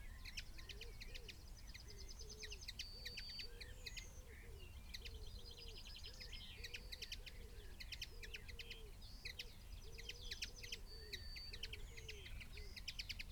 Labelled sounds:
Song Thrush (Turdus philomelos)
- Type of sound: song